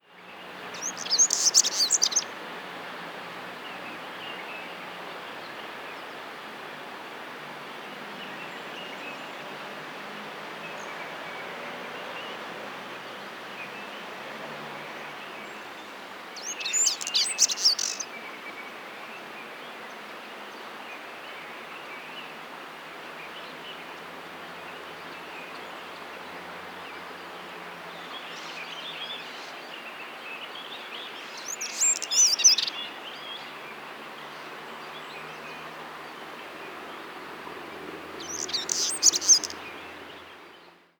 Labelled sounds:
Reunion Stonechat (Saxicola tectes)
- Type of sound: song
- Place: Roche Merveilleuse, Cilaos, Reunion Island, France
- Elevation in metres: 1400
- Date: 2017-09-28 15:30